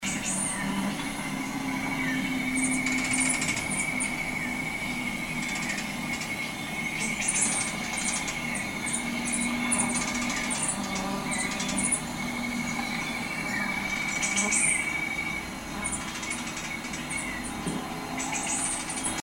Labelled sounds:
Black-and-gold Tanager (Bangsia melanochlamys)
- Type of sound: song
- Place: Reserva Natural Mesenia - Paramillo, Colombia
- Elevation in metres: 2200
- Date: 2012-02-14 07:44